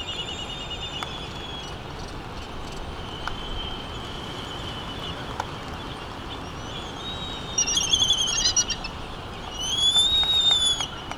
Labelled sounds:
Laysan Albatross (Phoebastria immutabilis)
- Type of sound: display